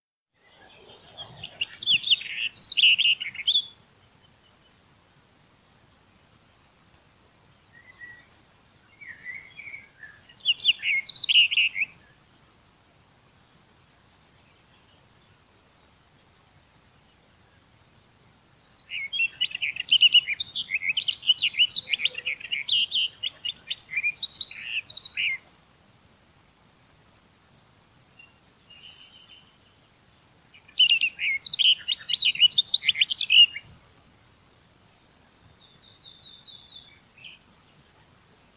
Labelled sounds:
Barred Warbler (Curruca nisoria)
- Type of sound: song
- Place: Piotitsa, Strelcha, Pazardzhik Province, Bulgaria
- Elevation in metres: 600
- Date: 2016-05-17 10:14